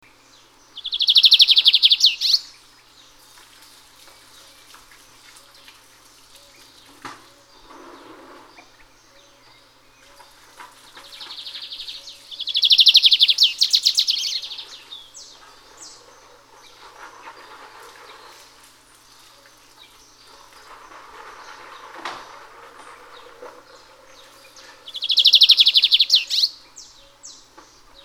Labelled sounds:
Lined Seedeater (Sporophila lineola)
- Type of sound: song
- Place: Santa Maria da Serra, São Paulo, Brazil
- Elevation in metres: 500
- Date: 2016-12-13 15:00